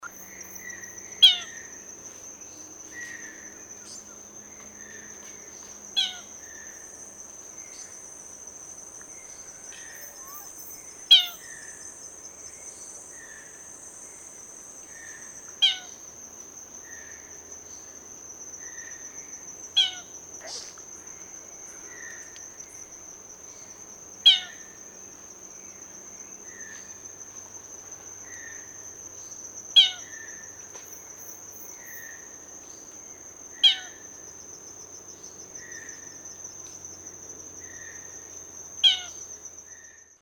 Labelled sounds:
Kinglet Manakin (Machaeropterus regulus)
- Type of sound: call, song
- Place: Reserva Ecológica de Guapiaçu, RJ, Brazil
- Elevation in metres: 100
- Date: 2006-11-02 07:24
- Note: Secondary humid forest. Solitary male